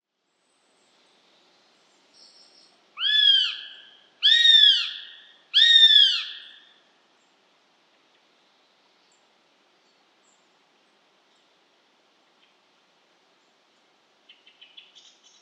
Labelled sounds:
Northern Goshawk (Accipiter gentilis)
- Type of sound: begging call
- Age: juvenile
- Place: Kåddis, Umeå, Västerbottens län, Sweden
- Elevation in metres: 60
- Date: 2023-07-20 07:00